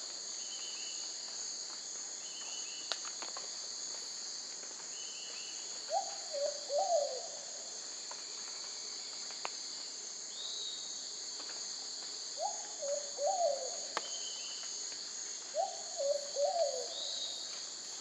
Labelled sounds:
Plumbeous Pigeon (Patagioenas plumbea)
- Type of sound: song